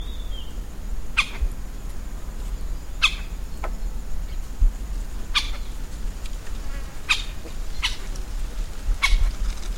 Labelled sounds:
Velasquez's Woodpecker (Melanerpes santacruzi)
- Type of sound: call
- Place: Minatitlan, refineria de SAnta Alejandrina, Veracruz, Mexico
- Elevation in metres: 30
- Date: 2009-05-07 10:00